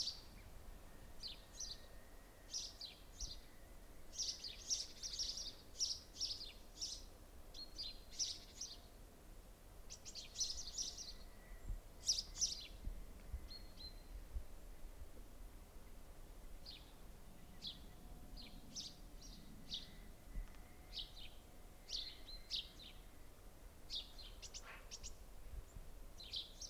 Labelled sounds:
House Sparrow (Passer domesticus)